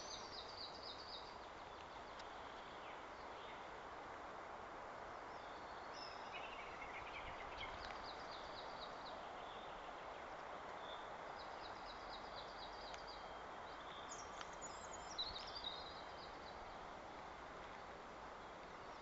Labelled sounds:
Coal Tit (Periparus ater)
- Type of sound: song